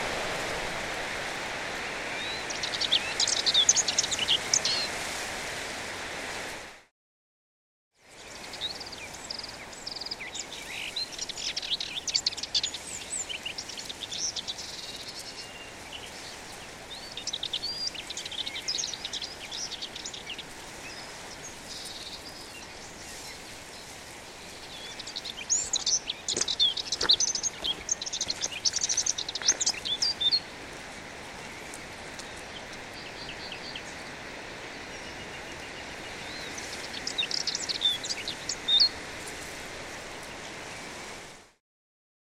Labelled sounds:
Eastern Subalpine Warbler (Curruca cantillans)
- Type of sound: song